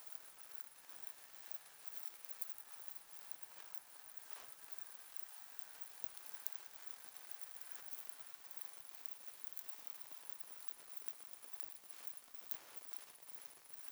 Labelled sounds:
Lost Bright Bush-cricket (Poecilimon amissus)
- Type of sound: calling song
- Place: Arrondissement d'Istres (near Vitrolles), Bouches-du-Rhone, Provence-Alpes-Côte d'Azur, France
- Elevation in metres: 110
- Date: 2023-06-02 22:30